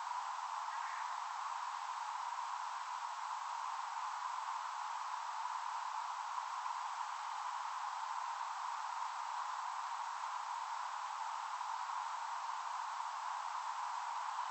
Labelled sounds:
Eurasian Jay (Garrulus glandarius)
- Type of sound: call